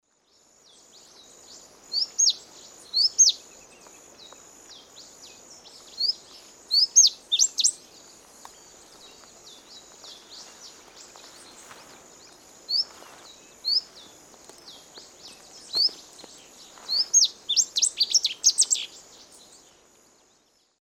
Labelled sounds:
Chestnut-throated Seedeater (Sporophila telasco)
- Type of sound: song
- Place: Manabí: Pedernales, Ecuador
- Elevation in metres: 30